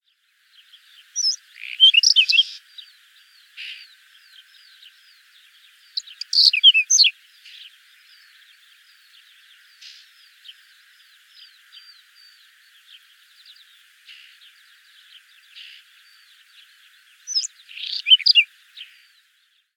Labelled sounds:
Whinchat (Saxicola rubetra)
- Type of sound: song, calls in background
- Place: Norderwurth, Dithmarschen, Schleswig-Holstein, Germany
- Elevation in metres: 1
- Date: 2011-06-01
- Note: in pastures with ditches and shrubs